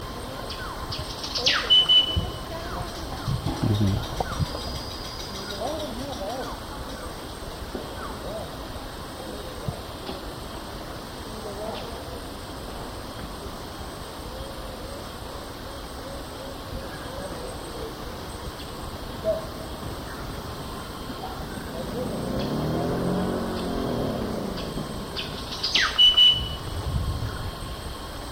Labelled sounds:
White-bellied Thicket Fantail (Rhipidura leucothorax)
- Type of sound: song
- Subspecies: leucothorax
- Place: Waropen Atas, Papua, Indonesia
- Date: 2007-05-01 15:56